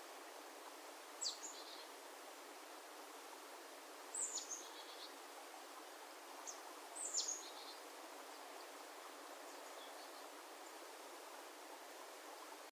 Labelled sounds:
Marsh Tit (Poecile palustris)
- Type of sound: call